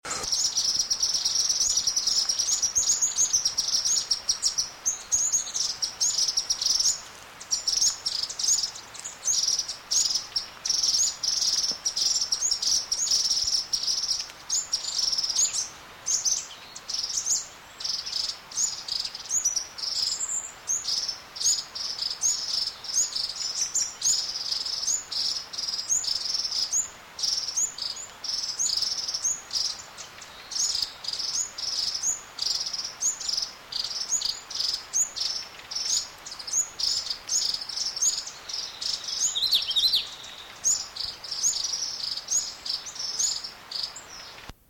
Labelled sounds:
Rufous-winged Fulvetta (Schoeniparus castaneceps)
- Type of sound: call, song
- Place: Singhalila NP, Darjeeling, India
- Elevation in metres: 3100
- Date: 2003-04-12 09:30
- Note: 2600 meters alt